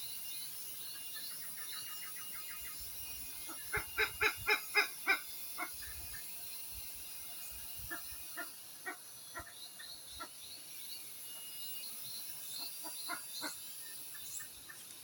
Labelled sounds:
Boat-billed Heron (Cochlearius cochlearius)
- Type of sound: song